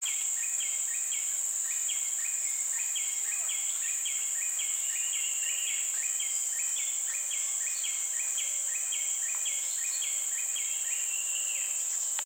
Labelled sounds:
Rufous-tailed Tailorbird (Orthotomus sericeus)
- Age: adult
- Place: Dairy Farm Nature Park, Singapore
- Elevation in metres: 40
- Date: 2022-05-30 10:30